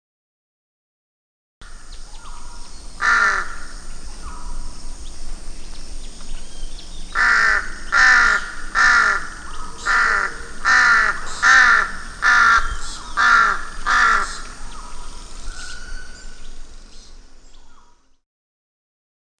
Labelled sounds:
Eastern Jungle Crow (Corvus levaillantii)
- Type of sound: call
- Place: Mang Den, Vietnam
- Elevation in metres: 1250